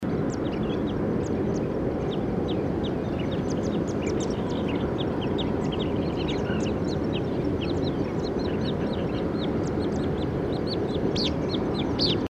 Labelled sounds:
Pechora Pipit (Anthus gustavi)
- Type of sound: flight call
- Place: Yangkou, Rudong, China
- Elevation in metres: 0
- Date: 2015-05-08 10:00